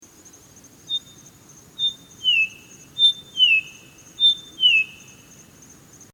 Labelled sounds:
Pilotbird (Pycnoptilus floccosus)
- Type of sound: call
- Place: Bellawongarah, NSW, Australia
- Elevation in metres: 420
- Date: 2011-12-19 11:30
- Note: One of three distinct song types at this location